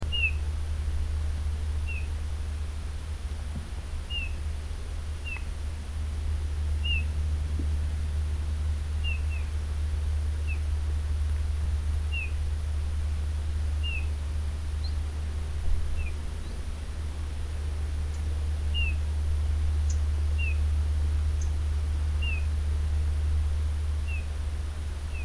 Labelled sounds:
Eurasian Bullfinch (Pyrrhula pyrrhula)
- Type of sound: call
- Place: Vezzano, Provincia di Trento, Trentino-Alto Adige, Italy
- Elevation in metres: 1700
- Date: 2018-08-27 10:45